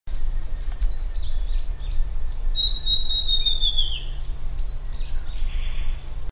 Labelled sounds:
Southern Chestnut-tailed Antbird (Sciaphylax hemimelaena)
- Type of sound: song
- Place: Pantiacolla Lodge, Manu, Madre de Dios, Peru
- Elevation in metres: 400
- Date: 2003-09-07 8:00